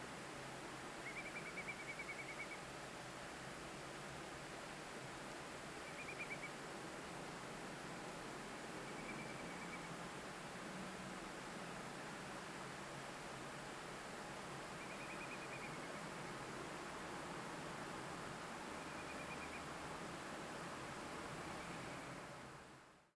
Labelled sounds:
Eurasian Whimbrel (Numenius phaeopus)
- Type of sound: nocturnal flight call